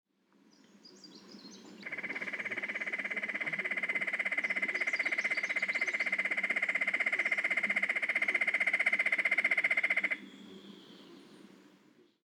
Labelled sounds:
Red-fronted Coua (Coua reynaudii)
- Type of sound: call
- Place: Toamasina Province; Andasibe-Mantadia National Park, Mantadia, Madagascar
- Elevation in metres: 950
- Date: 2015-10-26 06:41